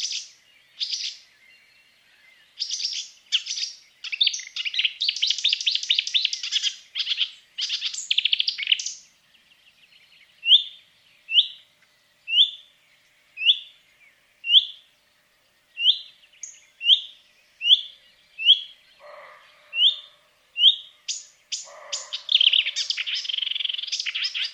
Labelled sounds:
Marsh Warbler (Acrocephalus palustris)
- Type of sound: song